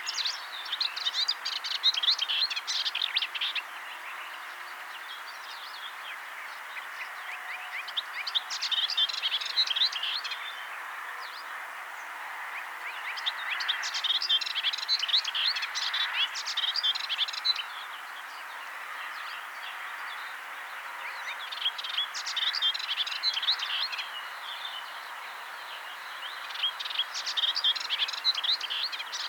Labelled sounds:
Melodious Warbler (Hippolais polyglotta)
- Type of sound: song